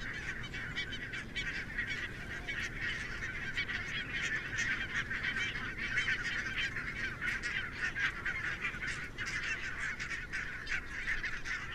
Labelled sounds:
Barnacle Goose (Branta leucopsis)